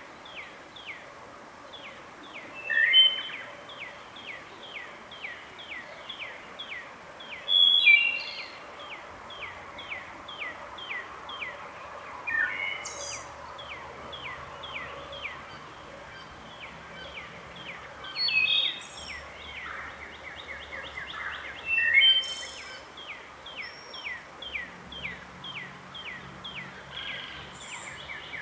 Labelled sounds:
Wood Thrush (Hylocichla mustelina)
- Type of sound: song